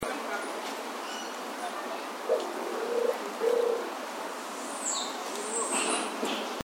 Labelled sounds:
White-crowned Pigeon (Patagioenas leucocephala)
- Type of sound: call
- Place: Laguna Tortuguero, Puerto Rico
- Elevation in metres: 20
- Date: 2010-04-04 12:05
- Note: Natural call from unseen bird in canopy of forest edge near parkinglot